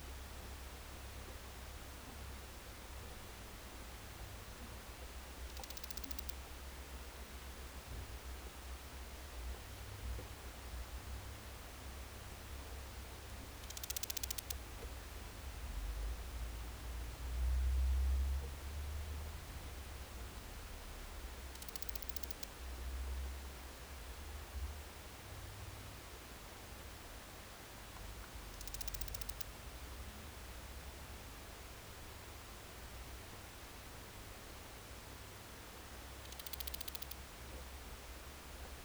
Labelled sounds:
Andros Bright Bush-cricket (Poecilimon klausgerhardi)
- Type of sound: calling song